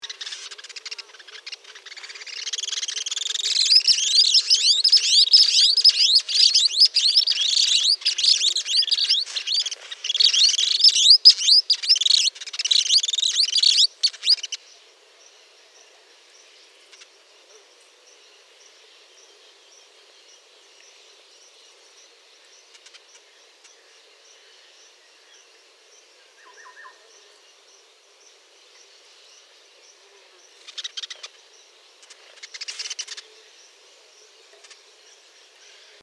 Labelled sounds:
White-throated Jacamar (Brachygalba albogularis)
- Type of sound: call, song
- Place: Oceania, Madre de Dios, Peru
- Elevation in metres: 250
- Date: 2009-10-29 11:00
- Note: song and calls from a pair of birds in response to XC 40310